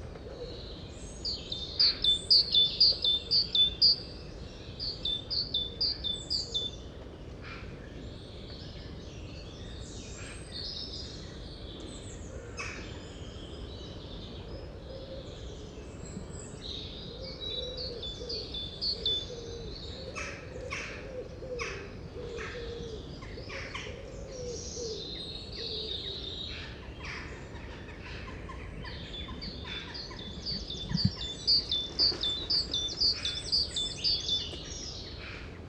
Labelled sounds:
Great Tit (Parus major)
- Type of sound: song